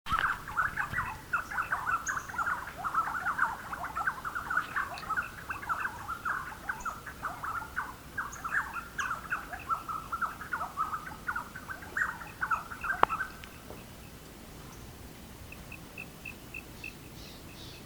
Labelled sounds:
Bicolored Wren (Campylorhynchus griseus)
- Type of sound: call, song
- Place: Colombia Barichara, Santander, Colombia
- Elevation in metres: 750
- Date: 2012-12-04 06:45